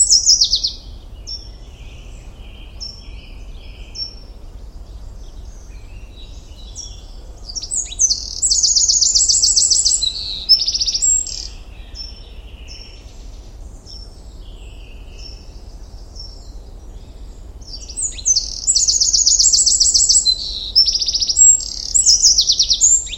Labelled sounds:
Eurasian Wren (Troglodytes troglodytes)